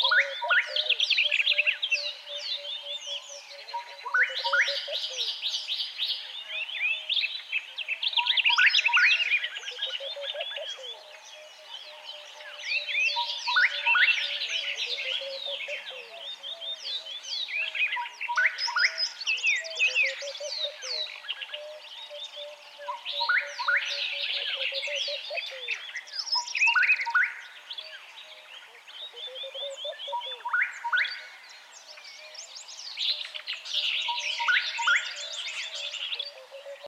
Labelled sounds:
Gorgeous Bushshrike (Telophorus viridis)
- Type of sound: song